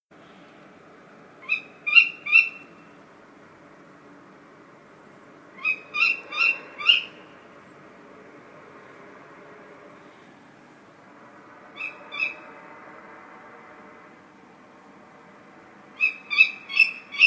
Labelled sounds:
Tawny Owl (Strix aluco)
- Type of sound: call
- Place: Münchenstein, Switzerland
- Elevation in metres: 280
- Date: 2015-10-13 04:50